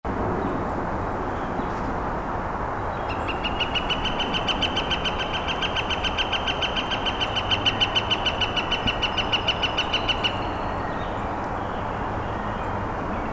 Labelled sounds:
Northern Flicker (Colaptes auratus)
- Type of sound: song
- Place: Crum Woods meadow, Swarthmore College, Swarthmore, Delaware County, Pennsylvania, United States
- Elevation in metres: 20
- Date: 2017-04-08 07:30
- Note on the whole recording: 2 birds exchanging calls perhaps 50' high in a tree I did not see either bird. Wood Ducks call at 0:48